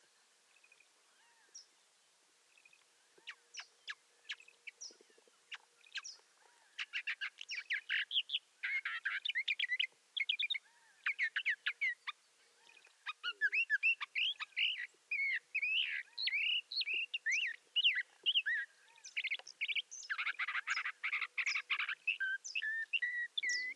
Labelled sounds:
Northern Mockingbird (Mimus polyglottos)
- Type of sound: song